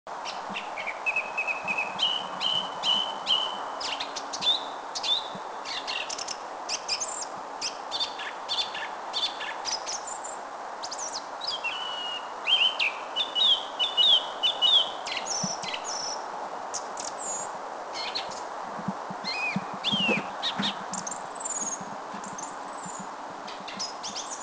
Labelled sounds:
Song Thrush (Turdus philomelos)
- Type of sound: song
- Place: Viersel, Antwerp, Flanders, Belgium
- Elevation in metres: 10
- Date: 2010-05-15 08:00